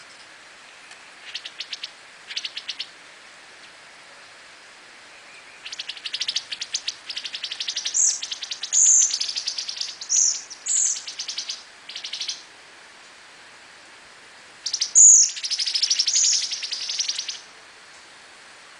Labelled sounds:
Olive-green Tanager (Orthogonys chloricterus)
- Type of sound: song
- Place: Sitio Tomio, Salete, Santa Catarina State, Brazil
- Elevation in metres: 460
- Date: 2011-07-15 17:04